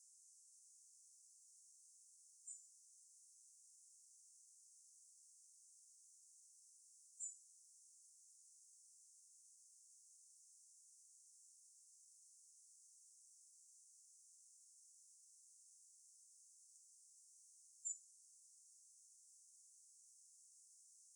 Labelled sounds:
European Robin (Erithacus rubecula)
- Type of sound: nocturnal flight call
- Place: Nijmegen, Nijmegen, Gelderland, Netherlands
- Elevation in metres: 30
- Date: 2020-09-14 02:55